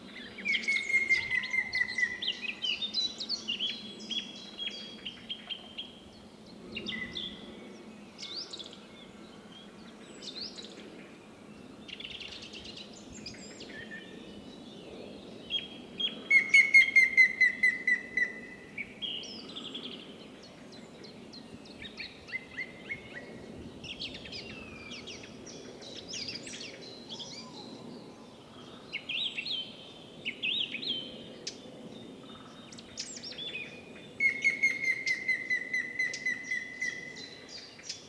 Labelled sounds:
Grey-headed Woodpecker (Picus canus)
- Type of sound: song
- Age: adult
- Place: Gmina Osieczna (near Osieczna), Leszno County, Greater Poland Voivodeship, Poland
- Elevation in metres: 70
- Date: 2022-04-16 07:17
- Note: Lake dike overgrown with willows and dense undergrowth. Bird singing from a willow. No edit